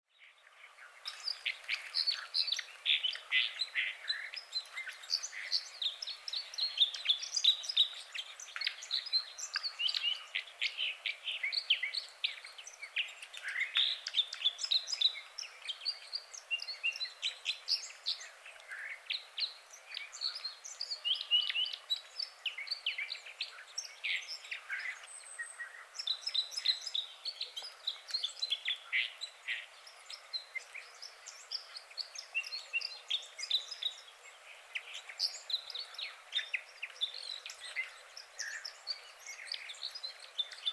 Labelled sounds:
Red Crossbill (Loxia curvirostra)
- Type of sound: song
- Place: Gmina Lipowiec Kościelny, Mława County, Masovian Voivodeship, Poland
- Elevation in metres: 160
- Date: 2014-01-23 11:00